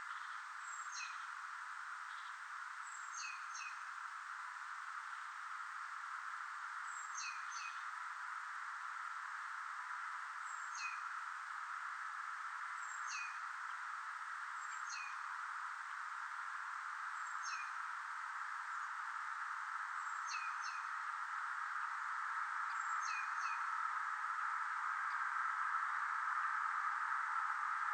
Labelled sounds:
Great Tit (Parus major)
- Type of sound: call